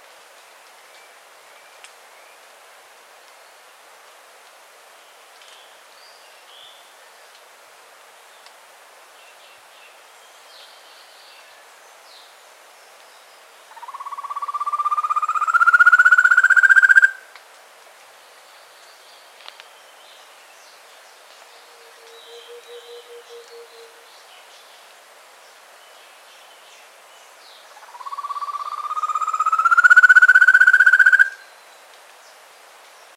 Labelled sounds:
Rufous-tailed Antthrush (Chamaeza ruficauda)
- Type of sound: song